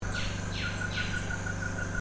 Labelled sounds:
Red-eyed Puffback (Dryoscopus senegalensis)
- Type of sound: song
- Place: Lobeke National Park, Headquarters, Mambele, Cameroon
- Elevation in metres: 550
- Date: 2019-03-15 10:30
- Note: Probably same male as XC492885, but five minutes later